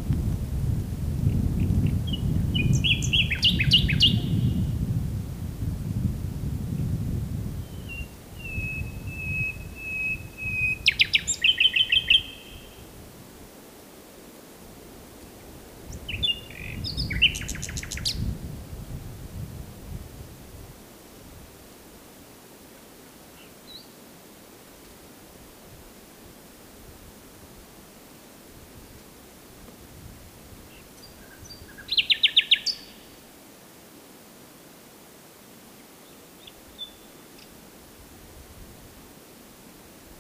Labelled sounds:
Common Nightingale (Luscinia megarhynchos)
- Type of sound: song